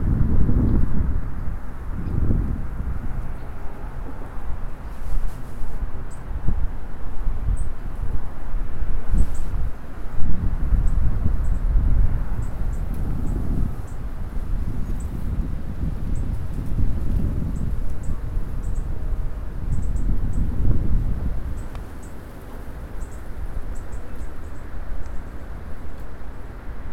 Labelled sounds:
Hawfinch (Coccothraustes coccothraustes)
- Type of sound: call
- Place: Warszawa, Jezioro Powsinkowskie, Poland
- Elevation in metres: 80
- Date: 2021-05-06 11:00